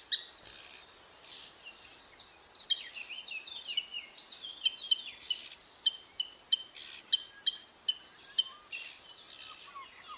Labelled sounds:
Water Rail (Rallus aquaticus)
- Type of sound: alarm call